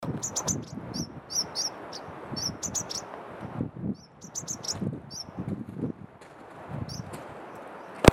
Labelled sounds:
Chinese Beautiful Rosefinch (Carpodacus davidianus)
- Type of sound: song
- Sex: male
- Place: Gobi Gurvansaikhan National Park, Khankhongor, Umnugovi, Mongolia
- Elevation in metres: 2300
- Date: 2018-05-17 11:00